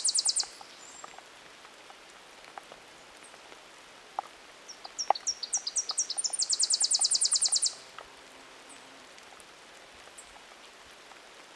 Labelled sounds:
Tennessee Warbler (Leiothlypis peregrina)
- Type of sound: song